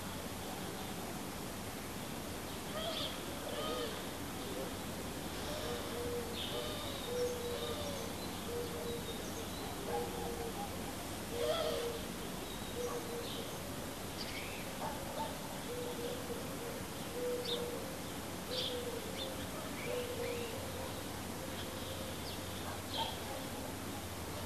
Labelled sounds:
Eurasian Collared Dove (Streptopelia decaocto)